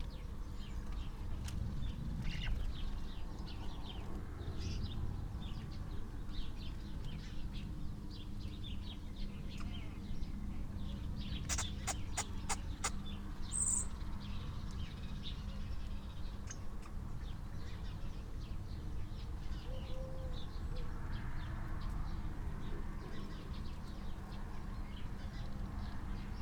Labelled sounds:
Common Starling (Sturnus vulgaris)